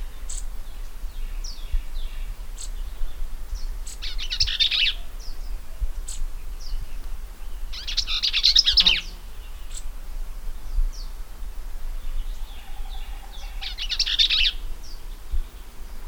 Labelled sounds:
Bell's Vireo (Vireo bellii)
- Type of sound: song